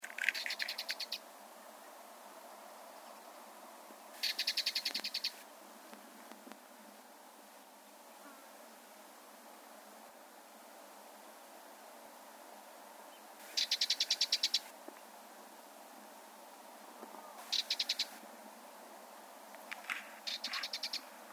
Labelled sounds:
Sardinian Warbler (Curruca melanocephala)
- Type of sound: call
- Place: Leucate, Aude, Languedoc-Roussillon, France
- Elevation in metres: 40
- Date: 2015-05-02 10:00
- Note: Habitat : scrubland / low-growing bushes and a few trees